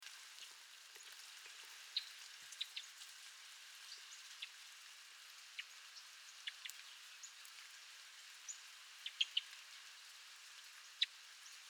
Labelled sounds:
Hermit Thrush (Catharus guttatus)
- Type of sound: call
- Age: adult
- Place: Portal, Arizona, United States
- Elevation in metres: 1400
- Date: 2022-12-13 10:54
- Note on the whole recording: calling, rapid chup series, from 5-8 m up inside a redberry juniper, moving to an Arizona Cypress; wintering bird of guttatus/nanus type; loudest 0:10 to 0:20